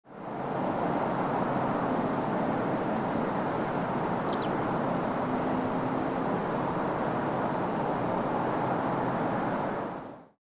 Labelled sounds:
Eurasian Skylark (Alauda arvensis)
- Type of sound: flight call, nocturnal flight call
- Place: Pihlajamäki, Helsinki, Uusimaa, Finland
- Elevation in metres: 40
- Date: 2018-10-11 02:35